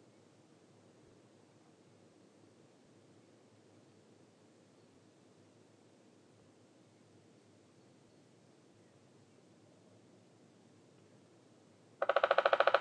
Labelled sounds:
Eurasian Three-toed Woodpecker (Picoides tridactylus)
- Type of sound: drumming